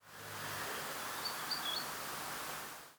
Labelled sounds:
Green Sandpiper (Tringa ochropus)
- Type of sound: flight call, nocturnal flight call
- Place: Urbanização Mato Santo Espírito, Tavira, Faro, Portugal
- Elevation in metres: 30
- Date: 2021-09-16 23:43